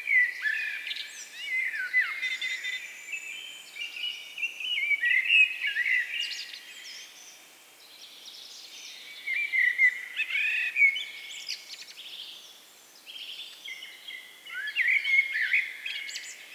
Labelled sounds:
Common Blackbird (Turdus merula)
- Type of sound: song